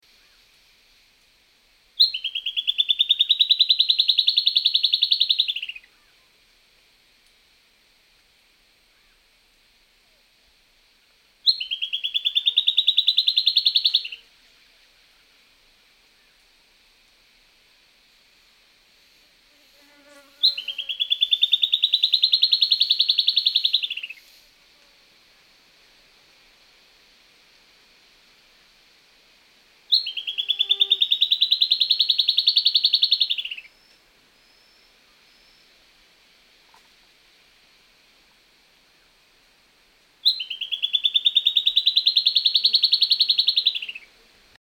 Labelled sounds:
Silvered Antbird (Sclateria naevia)
- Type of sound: song
- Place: Palestina, Baures, Itenez, Beni Department, Bolivia
- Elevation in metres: 170
- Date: 2019-12-22 16:15